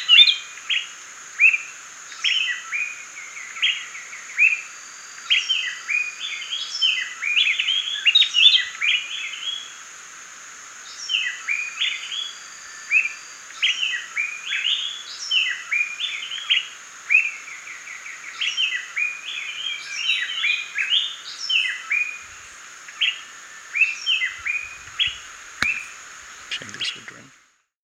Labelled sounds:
Sooty-headed Wren (Pheugopedius spadix)
- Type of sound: song